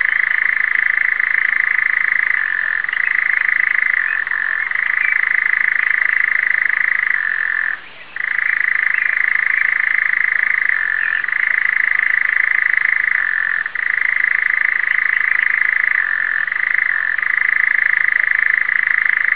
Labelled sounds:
European Nightjar (Caprimulgus europaeus)
- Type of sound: song